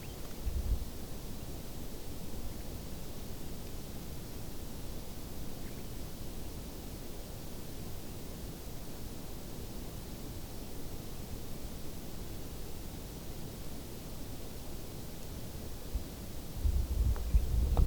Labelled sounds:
Pine Grosbeak (Pinicola enucleator)
- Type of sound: call